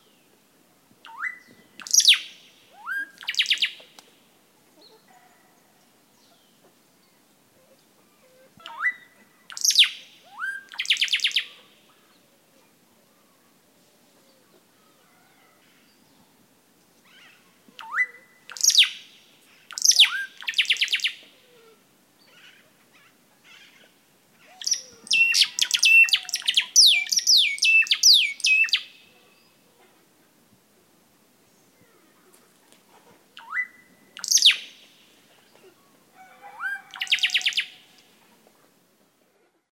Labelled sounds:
Scrub Blackbird (Dives warczewiczi)
- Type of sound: song